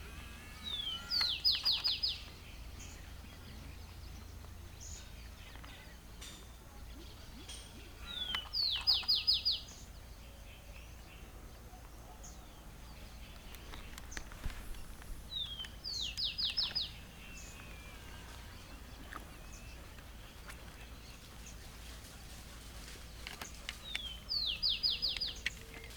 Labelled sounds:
Rufous-collared Sparrow (Zonotrichia capensis)
- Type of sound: song
- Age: adult
- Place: Condomínio Mansões do Araguaia - Nova Crixás, Goiás, Brazil
- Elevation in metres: 240
- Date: 2023-10-12 17:24
- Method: in the hand